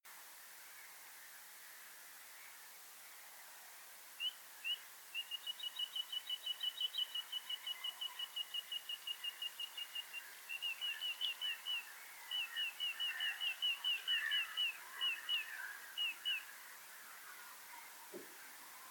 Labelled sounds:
Little Ringed Plover (Charadrius dubius)
- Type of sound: flight call, song
- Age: adult
- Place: Baston & Langtoft Pits, Lincolnshire, England, United Kingdom
- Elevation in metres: 10
- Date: 2020-04-08 20:53